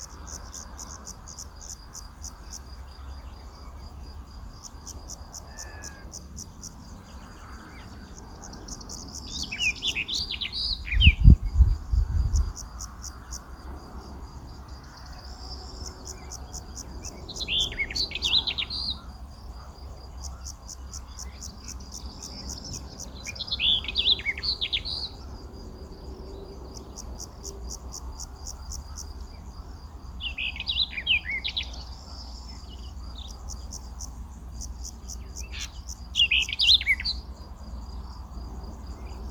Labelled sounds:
Barred Warbler (Curruca nisoria)